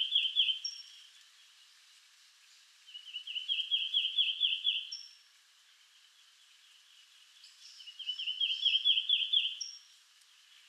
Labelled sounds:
Golden Vireo (Vireo hypochryseus)
- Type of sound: song